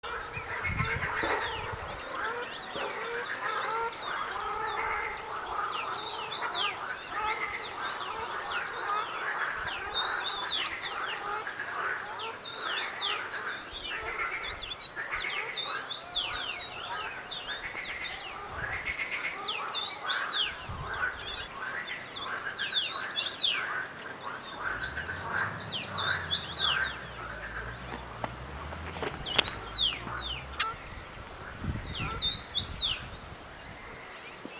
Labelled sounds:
Common Rosefinch (Carpodacus erythrinus)
- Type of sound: call, song
- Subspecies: grebnitskii
- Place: Zhanakorgan District, Kyzylorda Province, Kazakhstan
- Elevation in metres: 360
- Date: 2014-05-03 08:30